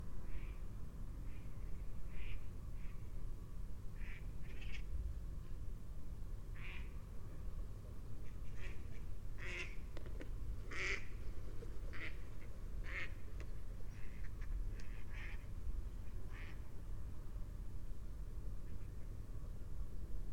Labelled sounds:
Mallard (Anas platyrhynchos)
- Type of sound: nocturnal flight call
- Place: Great Britain, North Yorkshire, England, United Kingdom
- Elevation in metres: 30
- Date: 2020-04-20 00:30